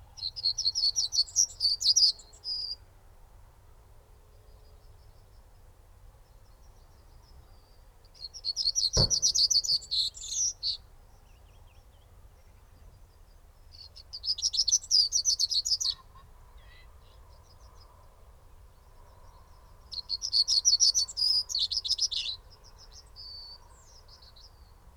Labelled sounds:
Yellowhammer (Emberiza citrinella)
- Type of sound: song